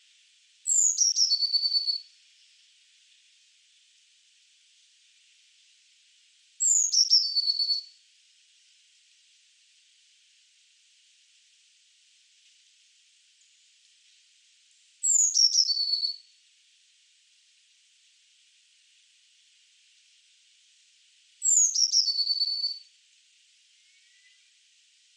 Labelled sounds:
Eurasian Blue Tit (Cyanistes caeruleus)
- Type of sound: song